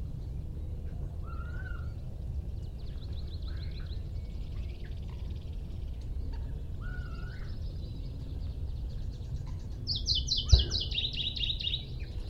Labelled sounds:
Black-polled Yellowthroat (Geothlypis speciosa)
- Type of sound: song